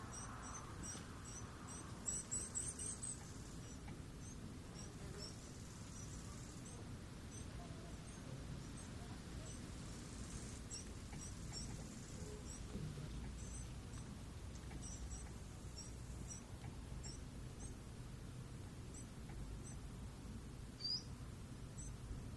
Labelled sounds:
Common Chiffchaff (Phylloscopus collybita)